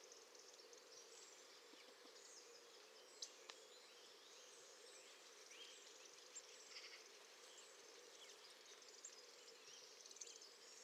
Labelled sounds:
Common Grasshopper Warbler (Locustella naevia)